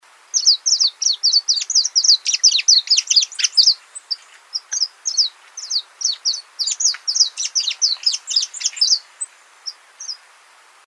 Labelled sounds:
Chestnut-bellied Flowerpiercer (Diglossa gloriosissima)
- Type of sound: song
- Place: RNA El Colibrí del Sol, Colombia
- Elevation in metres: 3500
- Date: 2013-03-22